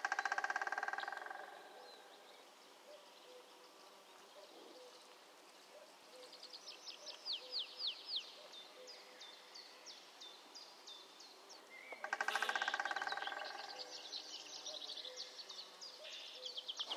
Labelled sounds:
White-backed Woodpecker (Dendrocopos leucotos)
- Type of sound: drumming